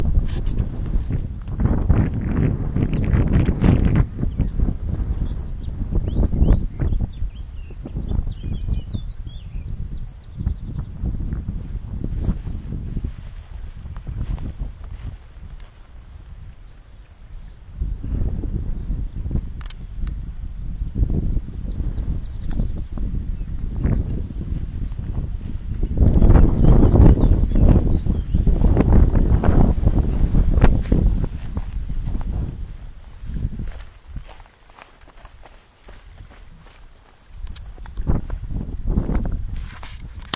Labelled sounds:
European Robin (Erithacus rubecula)
- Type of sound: song
- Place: Gmina Kęty (near Kęty), Powiat oświęcimski, Małopolskie, Poland
- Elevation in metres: 280
- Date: 2019-04-22 18:30